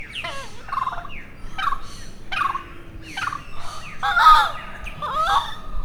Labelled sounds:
Orange-footed Scrubfowl (Megapodius reinwardt)
- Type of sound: alarm call, song
- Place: Horseshoe Bay Rd at Heath Street (near Horseshoe Bay), Townsville City, Queensland, Australia
- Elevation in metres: 10
- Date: 2019-12-05 06:30